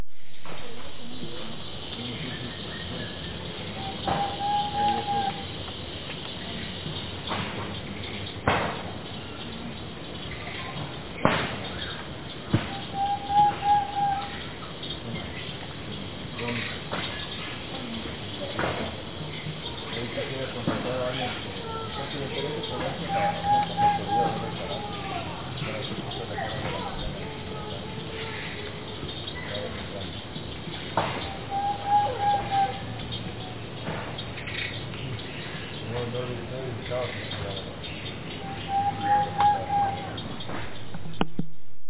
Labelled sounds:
Thrush-like Antpitta (Myrmothera campanisona)
- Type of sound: song
- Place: Hamadryade Lodge, Via Misahualli. Puerto Misahuallí 150155 Ecuador, Ecuador
- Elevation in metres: 460
- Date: 2021-07-01 15:00
- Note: Second growth forest. Forest restoration